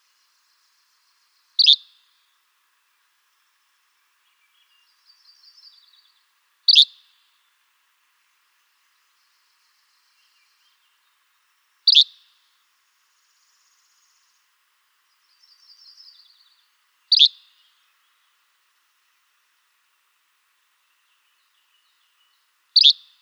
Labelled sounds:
Yellow-bellied Flycatcher (Empidonax flaviventris)
- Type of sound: song